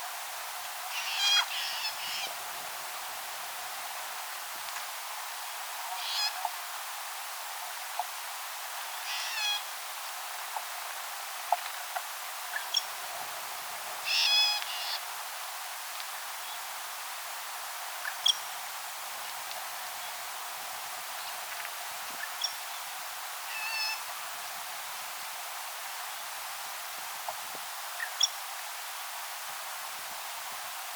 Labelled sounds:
Iberian Grey Shrike (Lanius meridionalis)
- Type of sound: call, song
- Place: Mexilhoeira Grande, Portimão, Faro, Portugal
- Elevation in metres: 130
- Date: 2019-06-29 07:30
- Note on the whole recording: several birds, probably a family, calling and singing: mostly long drawn-out nasal calls, but also two-note song, e.g. at 3:22